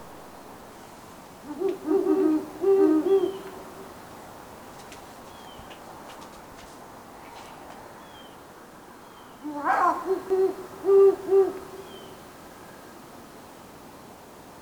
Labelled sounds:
Great Horned Owl (Bubo virginianus)
- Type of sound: call, duet, song
- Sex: female, male
- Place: Lafayette, Boulder, Colorado, United States
- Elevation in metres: 1600
- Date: 2020-09-15 06:25
- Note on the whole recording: Two Great Horned Owls, male and female by size, structure, and hooting position (male horizontal, female vertical), duetting on a rooftop. Two berserk utterances by the female, including a notable one at the 43-sec. mark